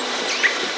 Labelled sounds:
Pallas's Leaf Warbler (Phylloscopus proregulus)
- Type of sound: call
- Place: Road to Teplie Ozera, Irkutsk Oblast, Russian Federation
- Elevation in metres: 480
- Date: 2019-06-20 05:00